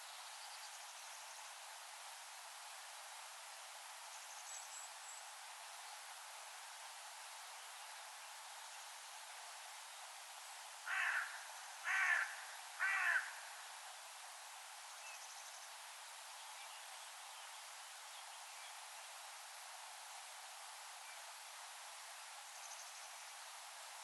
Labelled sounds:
Carrion Crow (Corvus corone)
- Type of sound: call